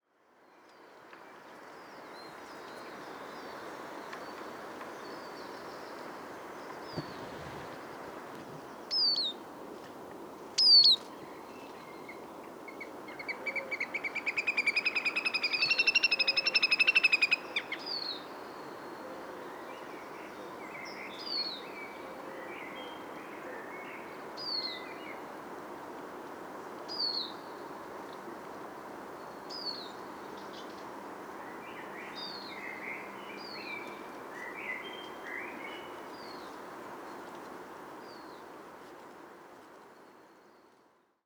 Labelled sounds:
Little Grebe (Tachybaptus ruficollis)
- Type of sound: song
- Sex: male
- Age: adult
- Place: Lektorsstigen (near Stockholm), Stockholm Municipality, Stockholms län, Sweden
- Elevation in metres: 20
- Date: 2023-04-30 08:00
- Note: Display on breeding territory